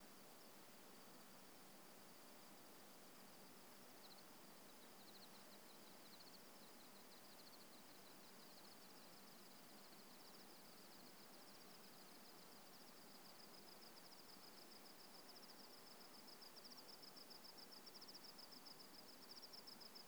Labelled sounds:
Oceanic field cricket (Teleogryllus oceanicus)
- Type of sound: calling song
- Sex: male
- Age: adult
- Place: Hawaii, Big Island, Hilo University Camp, United States
- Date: 1993-08-04
- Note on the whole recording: Filename: 0682c.wav; light: dark; tape: Sony UX-S; tape no.: SO5/93:083-138; filter: microphone filter below 100 Hz